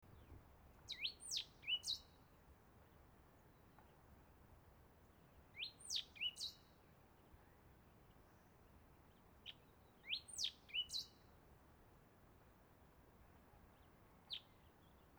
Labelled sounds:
Rusty Sparrow (Aimophila rufescens)
- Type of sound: song
- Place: El Ocotal, Yuscarán, El Paraiso, Honduras
- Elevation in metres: 1100
- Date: 2015-09-07 07:30